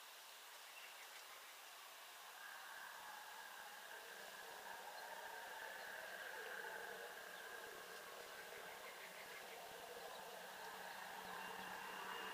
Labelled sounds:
Belding's Yellowthroat (Geothlypis beldingi)
- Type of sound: call